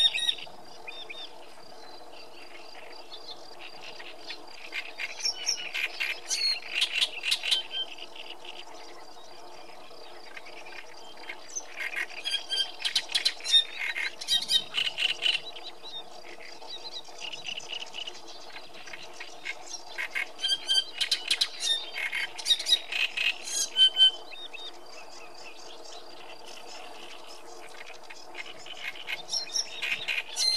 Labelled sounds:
Great Reed Warbler (Acrocephalus arundinaceus)
- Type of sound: song